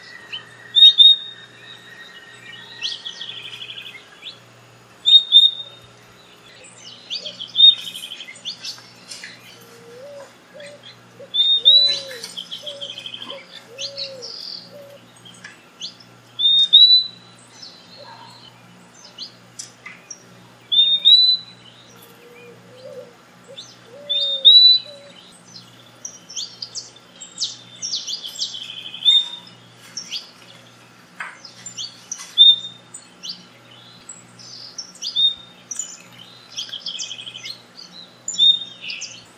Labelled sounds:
Purple-throated Euphonia (Euphonia chlorotica)
- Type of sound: song
- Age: adult
- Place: Reserva do Setor Sítio de Recreio Caraíbas-Goiânia, Goiás, Brazil
- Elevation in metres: 750
- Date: 2020-03-29 7:14